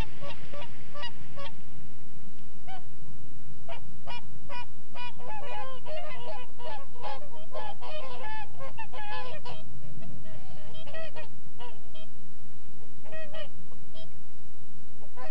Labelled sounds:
Whooper Swan (Cygnus cygnus)
- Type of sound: nocturnal flight call